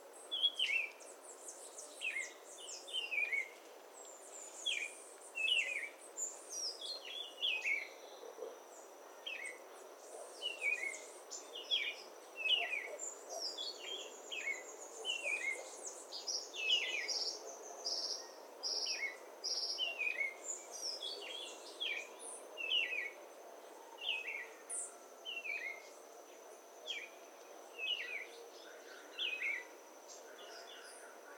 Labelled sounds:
Buff-throated Saltator (Saltator maximus)